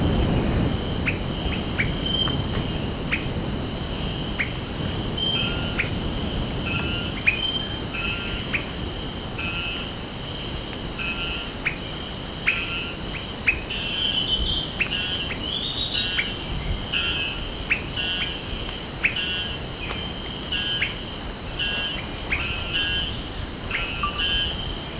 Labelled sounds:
Swainson's Thrush (Catharus ustulatus)
- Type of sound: call
- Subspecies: swainsoni
- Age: adult
- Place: Plataforma, San Martin, Peru
- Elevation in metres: 1600
- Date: 2022-11-11 07:00